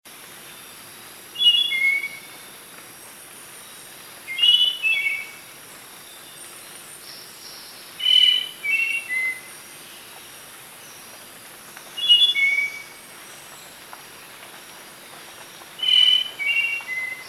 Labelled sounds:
Speckled Nightingale-Thrush (Catharus maculatus)
- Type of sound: song
- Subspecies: maculatus
- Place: Napo: Napo Galeras, Ecuador
- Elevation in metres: 1175
- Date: 2005-04-04 07:10